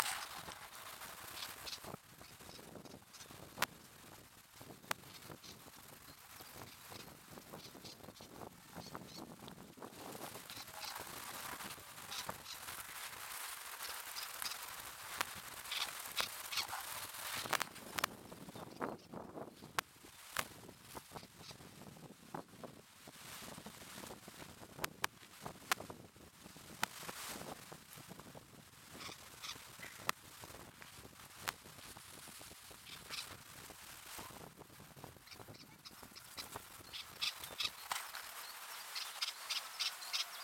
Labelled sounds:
Red-backed Shrike (Lanius collurio)
- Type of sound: begging call, call
- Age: juvenile
- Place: Verkių seniūnija (near Vilnius), Vilniaus miesto savivaldybė, Vilnius County, Lithuania
- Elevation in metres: 110
- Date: 2014-07-05 16:54
- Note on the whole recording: Two juveniles in a bush in an open area